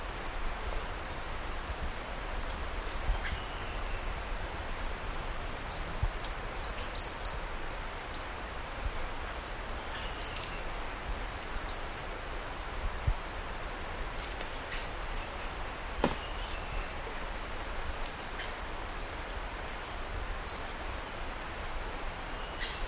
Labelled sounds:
Glistening-green Tanager (Chlorochrysa phoenicotis)
- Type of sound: song
- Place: Ricaurte, RN La Planada, Narino, Colombia
- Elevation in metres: 2000
- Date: 2004-08-08 10:00